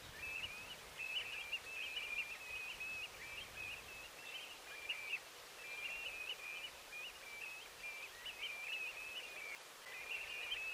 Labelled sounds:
Common Ringed Plover (Charadrius hiaticula)